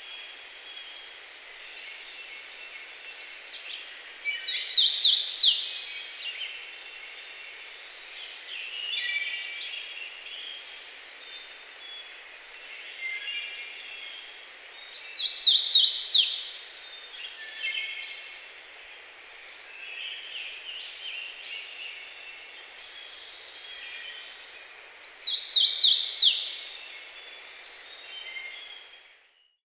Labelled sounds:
Hooded Warbler (Setophaga citrina)
- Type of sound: song